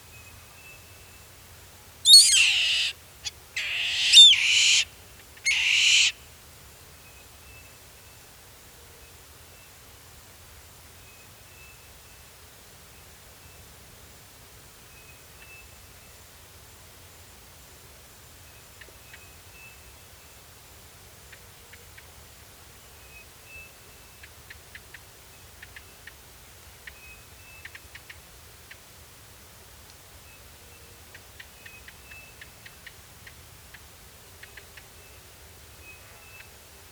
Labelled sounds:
Yellow-headed Caracara (Milvago chimachima)